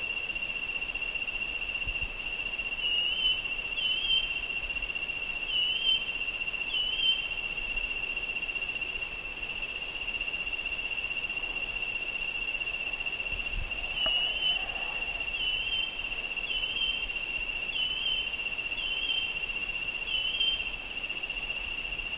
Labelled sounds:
Speckled Mourner (Laniocera rufescens)
- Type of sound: song